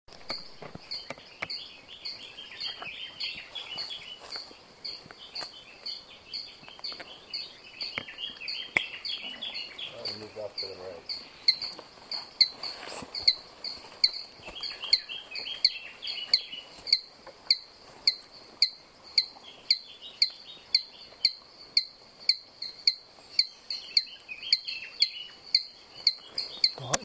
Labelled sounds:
Dark Newtonia (Newtonia amphichroa)
- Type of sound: song
- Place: Ranomafana National Park, Haute Matsiatra, Fianarantsoa, Madagascar
- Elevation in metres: 1200
- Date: 2013-11-15 08:30